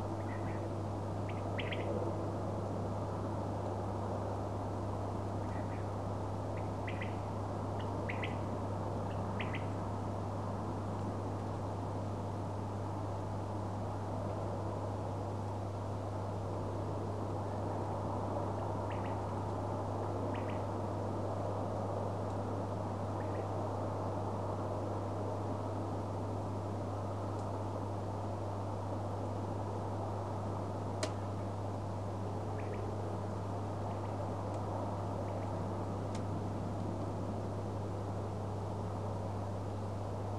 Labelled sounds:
Common Quail (Coturnix coturnix)